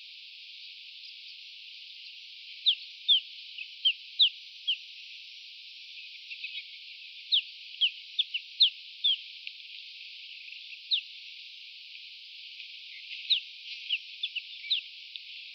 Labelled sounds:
Scarlet-chested Sunbird (Chalcomitra senegalensis)
- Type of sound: call